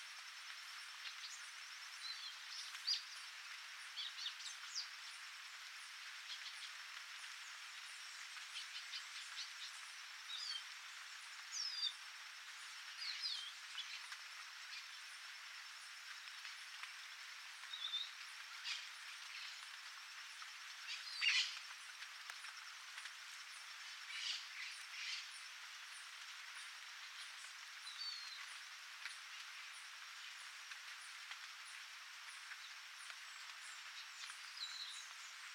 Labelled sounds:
Lesser Goldfinch (Spinus psaltria)